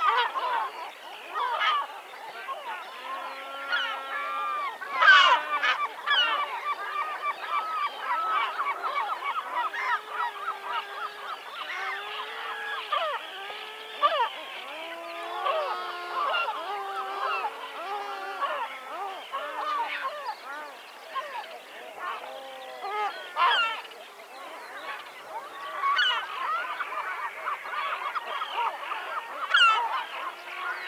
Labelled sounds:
Vega Gull (Larus vegae)
- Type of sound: call